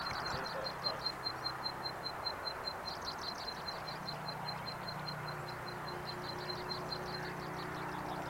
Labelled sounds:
Desert Cisticola (Cisticola aridulus)
- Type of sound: song
- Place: Windhoek, Khomas Region, Namibia
- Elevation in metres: 1700
- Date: 2017-02-25 09:00